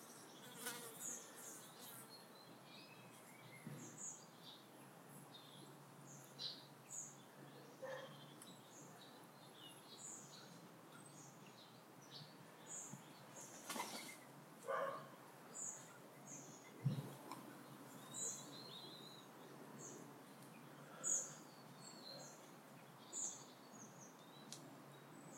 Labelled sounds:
Spotted Flycatcher (Muscicapa striata)
- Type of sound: call